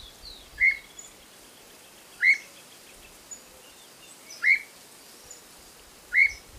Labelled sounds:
Streamer-tailed Tyrant (Gubernetes yetapa)
- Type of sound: call
- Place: Jaboticabal, São Paulo, Brazil
- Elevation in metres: 600
- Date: 2020-11-26 16:30